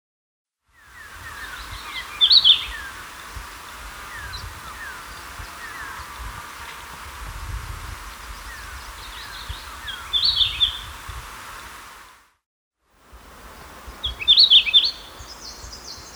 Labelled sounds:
Whistler's Warbler (Phylloscopus whistleri)
- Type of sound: song
- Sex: male
- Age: adult
- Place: Dochula, Thimphu, Bhutan
- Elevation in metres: 3000
- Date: 1994-05-02 09:00